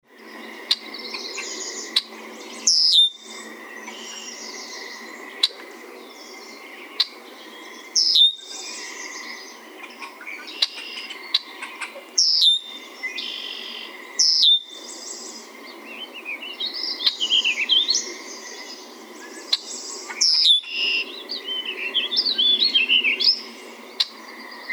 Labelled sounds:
Red-winged Blackbird (Agelaius phoeniceus)
- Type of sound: call
- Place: Centre d'interprétation du Ruisseau McFee, Venise-en-Québec, Le Haut-Richelieu, Québec, Canada
- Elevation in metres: 40
- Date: 2017-05-27 20:09
- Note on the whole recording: Habitat: swamp, shrubland, young deciduous forest